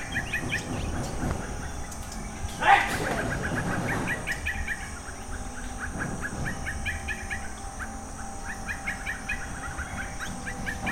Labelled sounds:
Little Greenbul (Eurillas virens)
- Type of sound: call